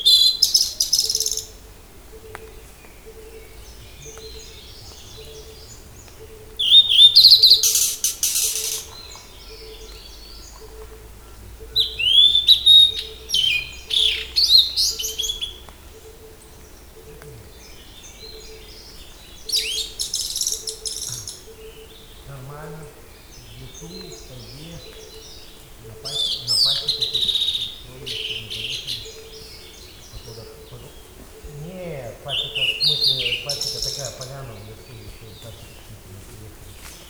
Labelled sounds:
Blue-and-white Flycatcher (Cyanoptila cyanomelana)
- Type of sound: song